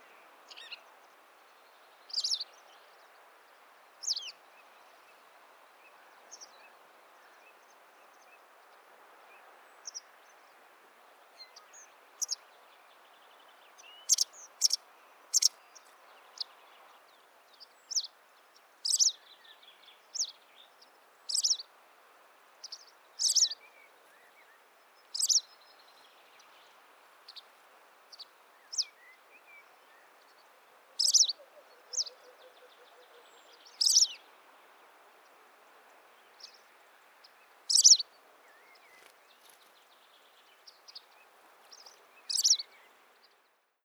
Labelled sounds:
White Wagtail (Motacilla alba)